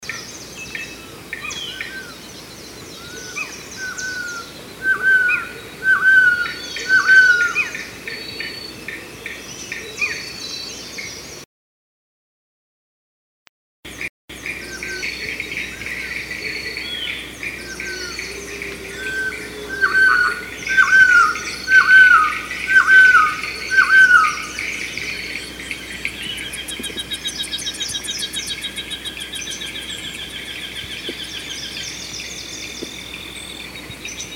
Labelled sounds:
Golden-headed Quetzal (Pharomachrus auriceps)
- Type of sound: song
- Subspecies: auriceps
- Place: Pichincha: turnoff to Mindo, Ecuador
- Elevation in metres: 1700
- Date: 1990-12-02 5:42